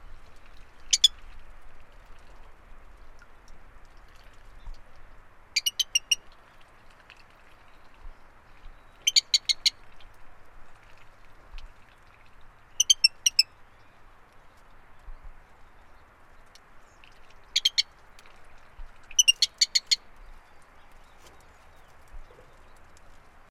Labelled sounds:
Virginia Rail (Rallus limicola)
- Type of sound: call